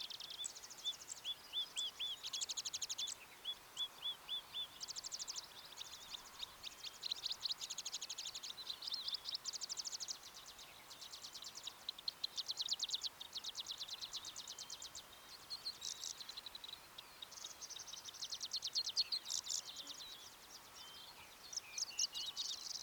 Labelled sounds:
Singing Bush Lark (Mirafra cantillans)
- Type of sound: song